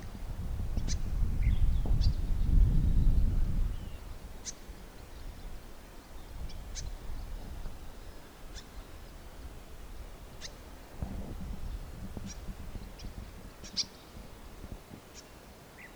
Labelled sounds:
Gurney's Sugarbird (Promerops gurneyi)
- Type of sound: call